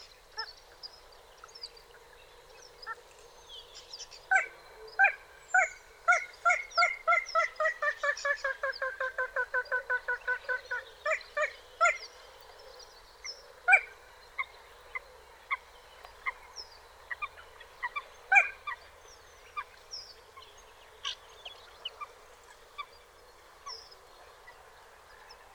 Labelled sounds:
Little Crake (Zapornia parva)
- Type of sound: song